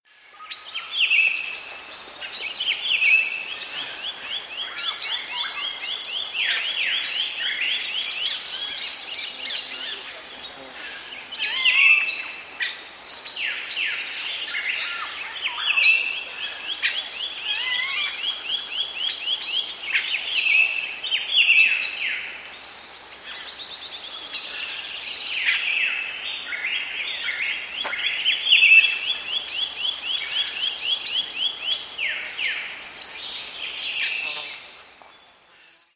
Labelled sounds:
Grey-chested Greenlet (Hylophilus semicinereus)
- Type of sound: call
- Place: Matoury, La Levée, French Guiana
- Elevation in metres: 10
- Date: 2019-09-11 07:00